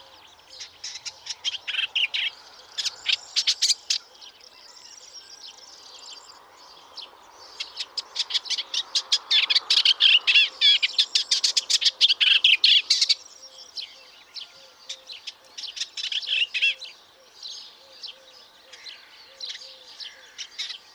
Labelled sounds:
Eastern Olivaceous Warbler (Iduna pallida)
- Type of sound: song